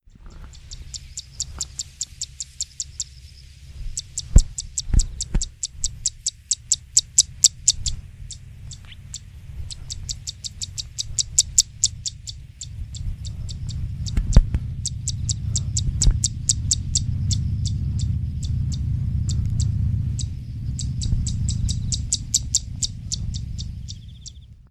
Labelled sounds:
Zitting Cisticola (Cisticola juncidis)
- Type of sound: flight call
- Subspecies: brunniceps
- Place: Sasagawa Station (near Tonosho), Chiba Prefecture, Japan
- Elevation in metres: 0
- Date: 2014-08-24 12:30